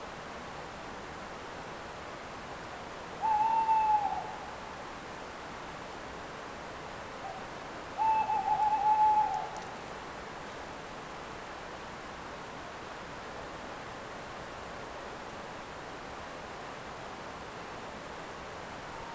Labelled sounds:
Tawny Owl (Strix aluco)
- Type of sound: song
- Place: Stupava, Malacky District, Bratislava Region, Slovakia
- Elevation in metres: 360
- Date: 2019-03-12 22:00